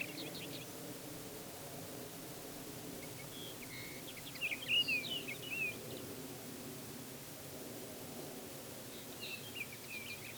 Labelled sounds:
Mistle Thrush (Turdus viscivorus)